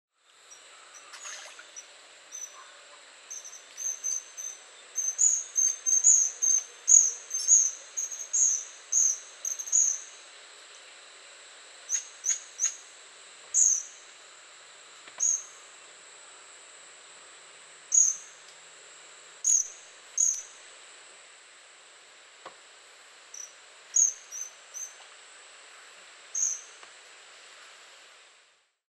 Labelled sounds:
Blue-eared Kingfisher (Alcedo meninting)
- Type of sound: call
- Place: Lower Kinabatangan River, Sabah, Borneo, Malaysia
- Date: 2017-02-12 11:00